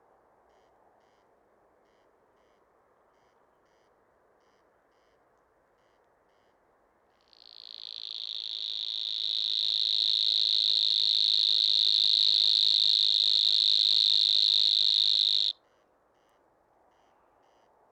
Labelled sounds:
Savi's Warbler (Locustella luscinioides)
- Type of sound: song